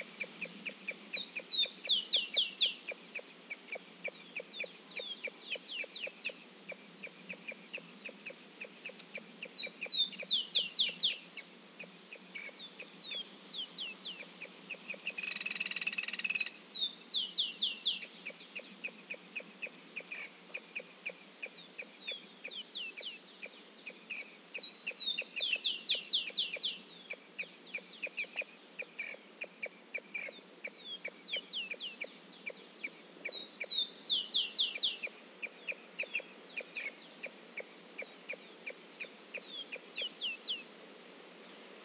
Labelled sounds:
Russet-crowned Crake (Rufirallus viridis)
- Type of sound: call, song
- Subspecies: brunnescens
- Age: adult
- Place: Poções, State of Bahia, Brazil
- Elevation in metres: 1000
- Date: 2022-12-28 10:08